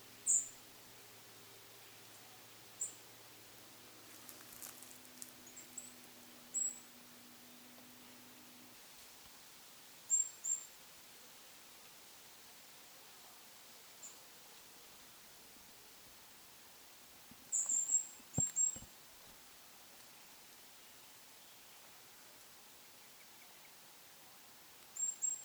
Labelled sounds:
Common Firecrest (Regulus ignicapilla)
- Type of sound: call